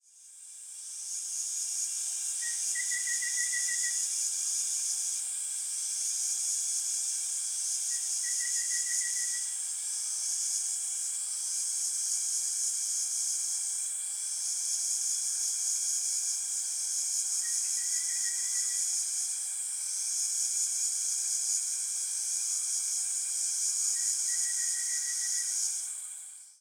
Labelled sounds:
Golden Babbler (Cyanoderma chrysaeum)
- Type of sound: song
- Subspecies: auratum
- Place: Bach Ma National Park, Vietnam
- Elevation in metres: 1000
- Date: 2022-06-03 11:00